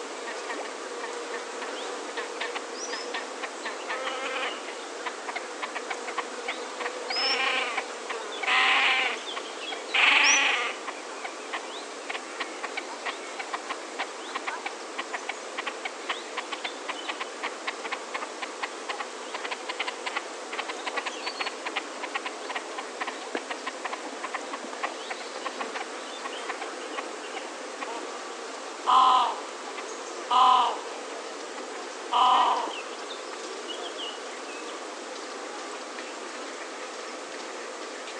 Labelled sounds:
Great Crested Grebe (Podiceps cristatus)
- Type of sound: call